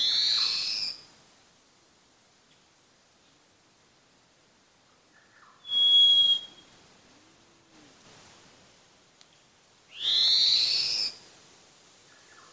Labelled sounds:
Northern Scrub Robin (Drymodes superciliaris)
- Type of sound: call